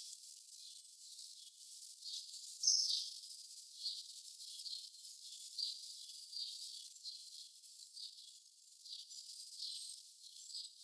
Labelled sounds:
House Sparrow (Passer domesticus)
- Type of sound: call